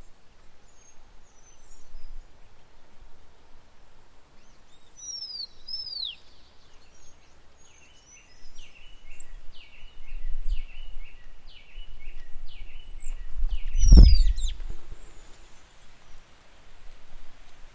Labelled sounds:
Rufous-collared Sparrow (Zonotrichia capensis)
- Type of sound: song